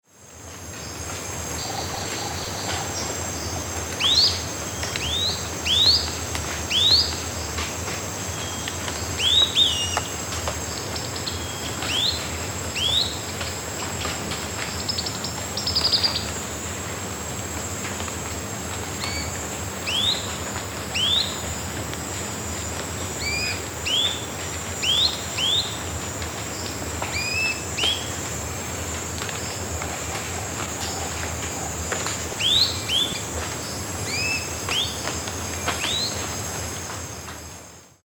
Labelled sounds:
Long-tailed Tyrant (Colonia colonus)
- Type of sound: song, display song, wing whirr
- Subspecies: leuconota
- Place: Esmeraldas: Cooperativa Nueva Aurora, Río Guaduero, Ecuador
- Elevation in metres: 350
- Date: 2001-04-22